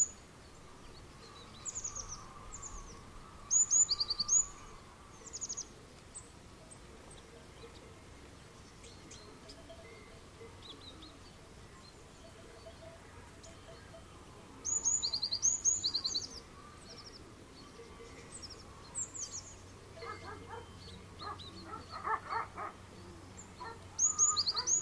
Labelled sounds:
Eurasian Blue Tit (Cyanistes caeruleus)